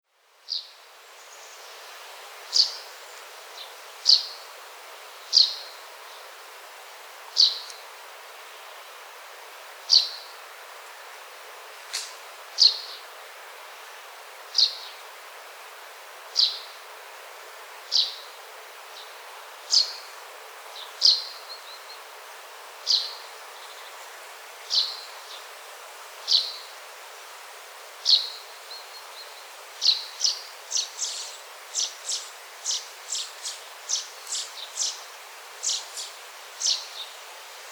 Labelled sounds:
Common Chaffinch (Fringilla coelebs)
- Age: juvenile
- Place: Naturpark Stromberg-Heuchelberg, Baden-Württemberg, Germany
- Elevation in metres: 220
- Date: 2014-06-20